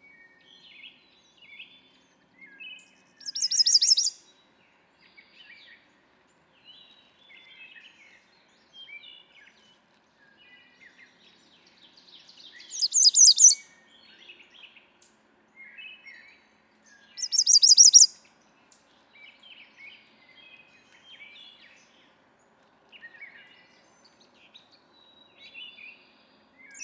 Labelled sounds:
American Redstart (Setophaga ruticilla)
- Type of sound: song